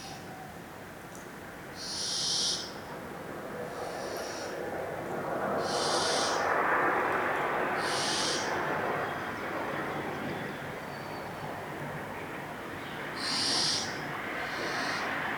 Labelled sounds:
Western Barn Owl (Tyto alba)